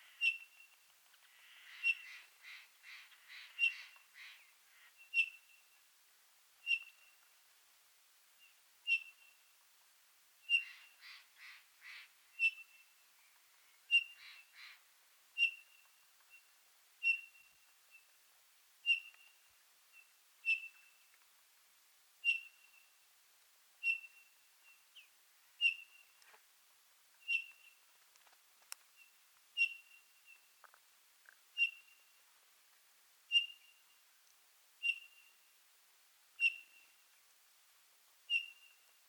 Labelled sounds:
Townsend's Solitaire (Myadestes townsendi)